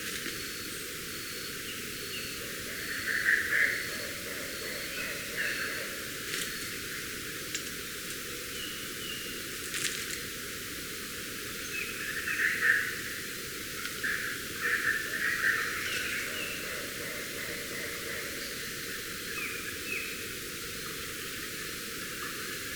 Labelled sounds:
Little Greenbul (Eurillas virens)
- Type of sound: song